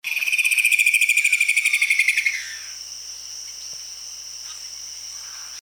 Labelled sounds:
Cinnamon-throated Woodcreeper (Dendrexetastes rufigula)
- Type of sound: song
- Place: Cristalino Jungle Lodge, Alta Floresta, Mato Grosso, Brazil
- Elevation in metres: 260
- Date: 2018-10-27 16:00